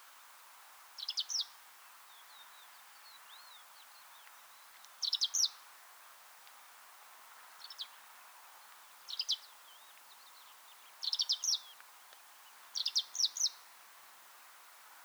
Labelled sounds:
Greater Short-toed Lark (Calandrella brachydactyla)
- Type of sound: call, song
- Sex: male
- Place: Arrondissement de Narbonne (near Leucate), Aude, Occitanie, France
- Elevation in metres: 0
- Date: 2023-05-28 17:30